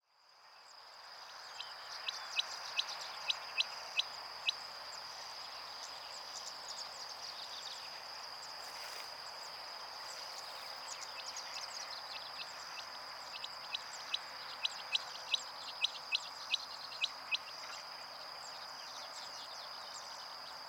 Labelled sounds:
Harlequin Quail (Coturnix delegorguei)
- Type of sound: song
- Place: Jazan - Route 55 Pivot Fields, Saudi Arabia
- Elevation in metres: 30
- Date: 2022-04-02 06:00